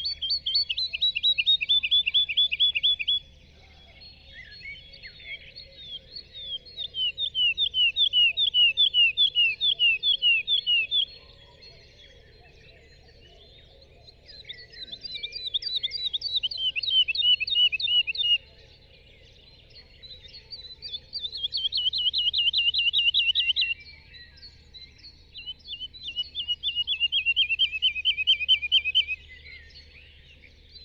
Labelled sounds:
Woodlark (Lullula arborea)
- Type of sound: song